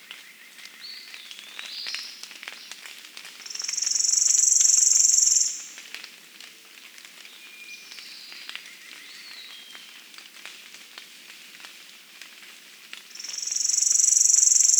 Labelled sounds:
Worm-eating Warbler (Helmitheros vermivorum)
- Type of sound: song